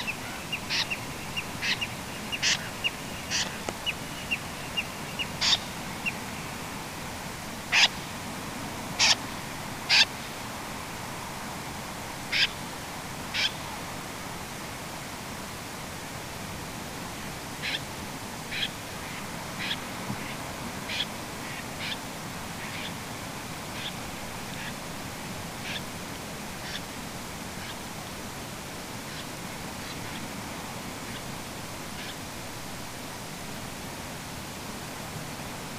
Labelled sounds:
Common Snipe (Gallinago gallinago)
- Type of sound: nocturnal flight call